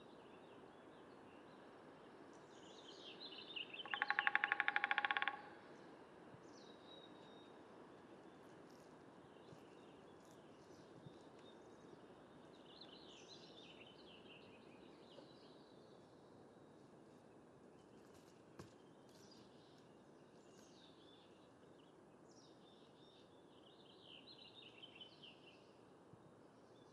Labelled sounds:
American Three-toed Woodpecker (Picoides dorsalis)
- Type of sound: drumming